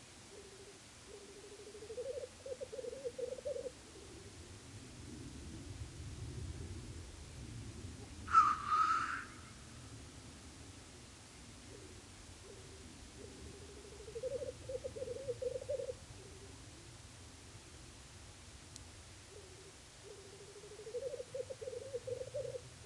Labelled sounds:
Black Grouse (Lyrurus tetrix)
- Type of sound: song